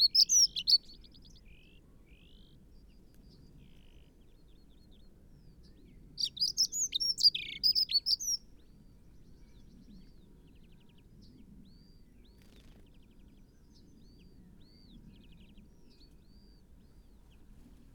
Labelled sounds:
Dunnock (Prunella modularis)
- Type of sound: call